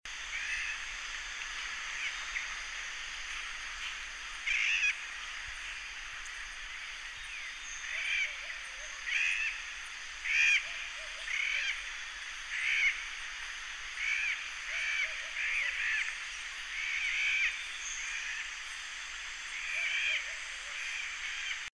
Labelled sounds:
Blue-headed Macaw (Primolius couloni)
- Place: Amazonia Lodge, Alto Madre de Dios, Peru
- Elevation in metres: 550
- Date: 2011-11-06 07:40